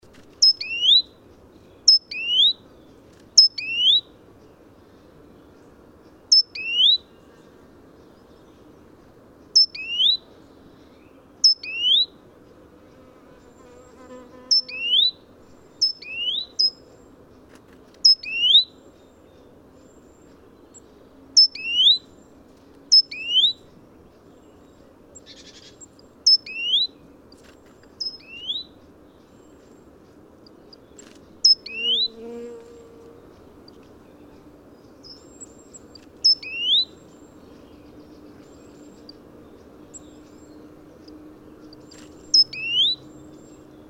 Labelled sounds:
Great Tit (Parus major)
- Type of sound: call
- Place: Torrent de la Coma, El Bruc, Catalonia, Spain
- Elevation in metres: 480
- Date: 2014-03-16 10:28